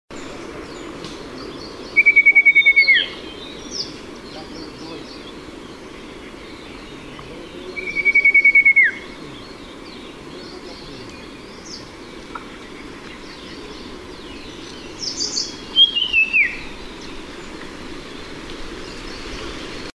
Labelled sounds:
Common Iora (Aegithina tiphia)
- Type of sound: call
- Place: Saldi, Amreli, Gujarat, India
- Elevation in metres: 110
- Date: 2014-04-02 09:30